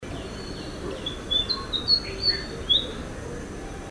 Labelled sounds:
White-spotted Fantail (Rhipidura albogularis)
- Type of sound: song
- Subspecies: albogularis
- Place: Sancordem VP (near Surla), North Goa, Goa, India
- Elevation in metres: 60
- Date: 2014-05-09 10:00